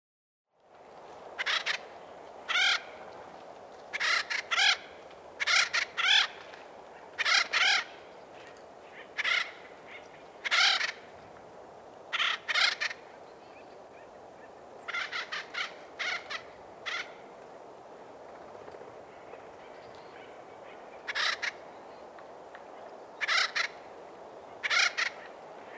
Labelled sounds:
Acorn Woodpecker (Melanerpes formicivorus)
- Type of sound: call
- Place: Pine Creek Rd off Sunrise Hwy, Cleveland National Forest. San Diego Co, California, United States
- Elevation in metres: 1600
- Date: 2012-11-28 08:57